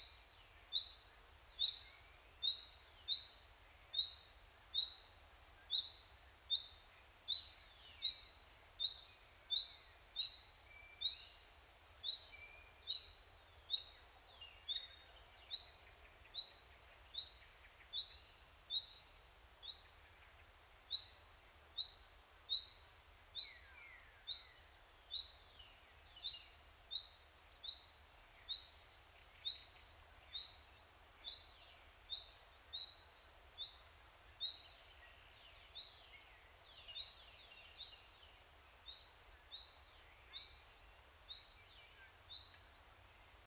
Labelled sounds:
Common Nightingale (Luscinia megarhynchos)
- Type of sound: call